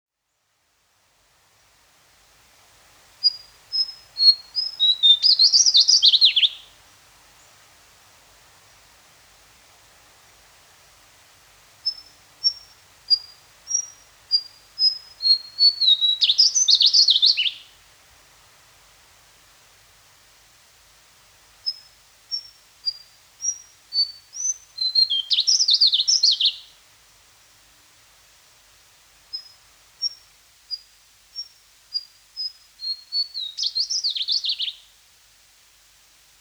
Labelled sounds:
Slaty-bellied Tesia (Tesia olivea)
- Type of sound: song
- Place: Doi Inthanon, Thailand
- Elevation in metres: 3000